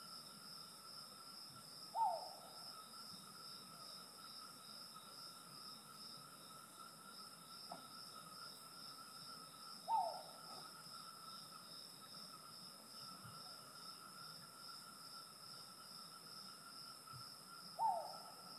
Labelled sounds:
Collared Scops Owl (Otus lettia)
- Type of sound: call
- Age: adult
- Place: Tiantong Mountain, Ningbo, Zhejiang, China
- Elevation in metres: 100
- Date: 2014-06-29 23:00